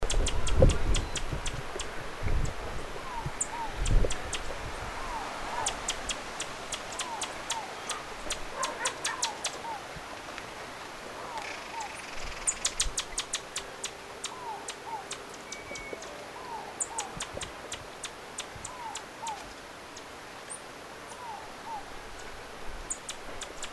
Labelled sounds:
Stripe-headed Sparrow (Peucaea ruficauda)
- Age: adult
- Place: La Paz, Departamento de La Paz, Honduras
- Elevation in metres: 600
- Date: 2019-12-26 06:30
- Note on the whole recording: Grabado con Olympus LS-P4 en las lagunas de oxidación de La Paz